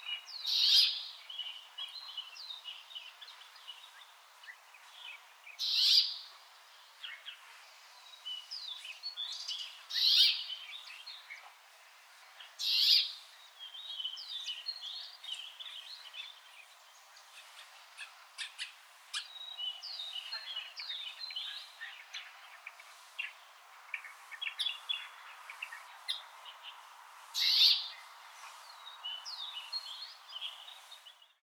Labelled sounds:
Brambling (Fringilla montifringilla)
- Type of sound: call